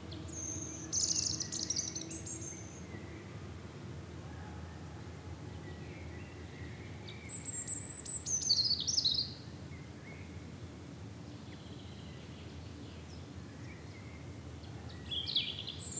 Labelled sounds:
European Robin (Erithacus rubecula)
- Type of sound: song